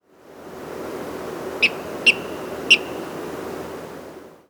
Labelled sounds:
Water Rail (Rallus aquaticus)
- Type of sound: nocturnal flight call
- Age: adult
- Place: Nävekvarn, Nyköping Municipality, Södermanlands län, Sweden
- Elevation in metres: 40
- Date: 2022-04-25 02:10